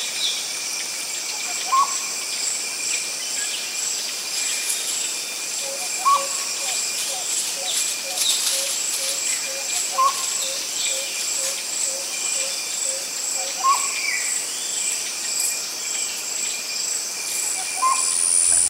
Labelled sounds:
Black-winged Oriole (Oriolus nigripennis)